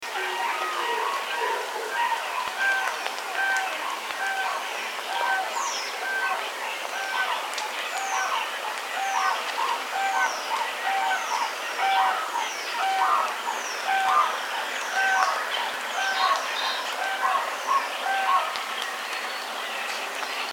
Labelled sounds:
Red-crowned Crane (Grus japonensis)
- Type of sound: call
- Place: Xianghai Nature Reserve area, Baicheng Shi, Jilin Sheng, China
- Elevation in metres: 170
- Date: 2016-05-24 09:15